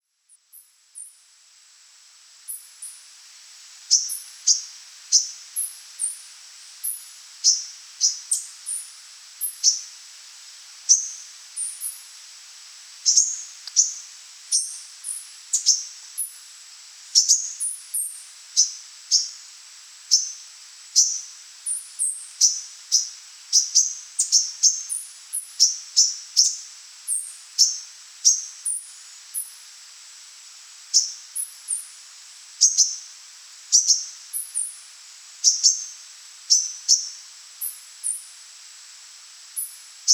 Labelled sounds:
Tawny-crested Tanager (Tachyphonus delatrii)
- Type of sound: call
- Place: Parque Nacional Natural Utría, Choco, Colombia
- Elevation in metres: 10
- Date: 2018-10-19 10:49